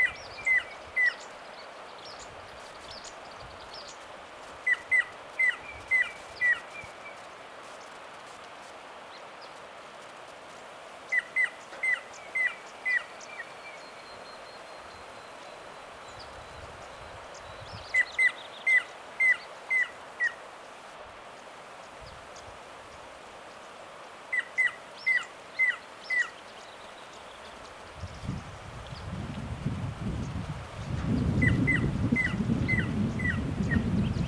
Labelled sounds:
Cajamarca Antpitta (Grallaria cajamarcae)
- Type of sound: song